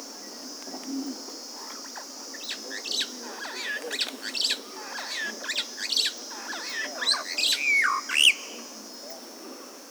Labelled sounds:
Rüppell's Starling (Lamprotornis purpuroptera)
- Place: Nyabushozi (near Mweza), Wilaya ya Kiruhura, Mkoa wa Magharibi, Uganda
- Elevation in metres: 1300
- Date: 2023-05-02 09:00